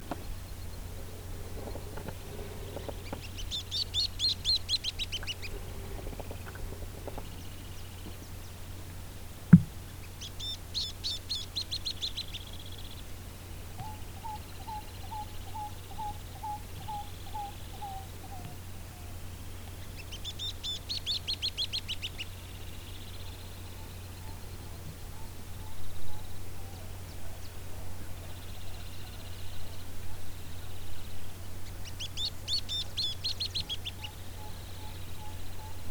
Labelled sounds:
Straight-billed Earthcreeper (Ochetorhynchus ruficaudus)
- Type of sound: dawn song
- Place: Caracollo, La Paz, BO, Bolivia
- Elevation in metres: 3900
- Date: 2005-12-11 05:37
- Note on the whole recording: track T648. Habitat: Xerophytic puna gully. Weather: Clear, sunny. Perch height: 1m. Distance to observer: 15m. Id-ed by: Voice (+ later another individual responded to playback). Sex of main vocalizer: ?. Number vocalizing: 1